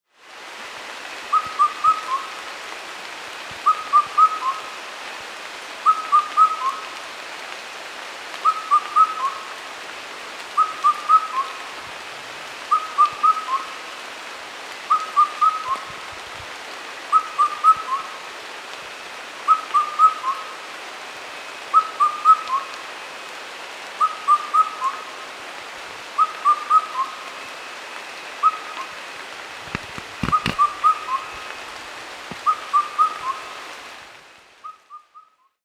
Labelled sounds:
Indian Cuckoo (Cuculus micropterus)
- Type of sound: song
- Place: Nabang, Old Banyan Tree, Yunnan Sheng, China
- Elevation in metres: 875
- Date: 2008-05-29 15:45